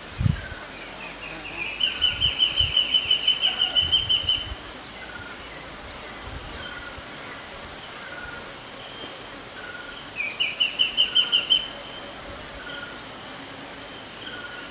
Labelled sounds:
Little Sparrowhawk (Accipiter minullus)
- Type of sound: call